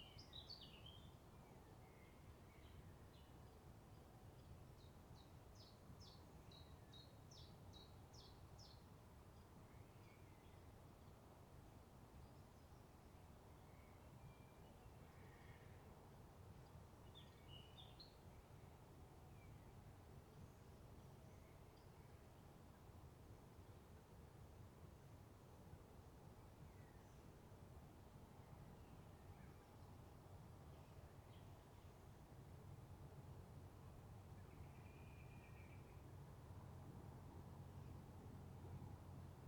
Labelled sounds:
Common Chiffchaff (Phylloscopus collybita)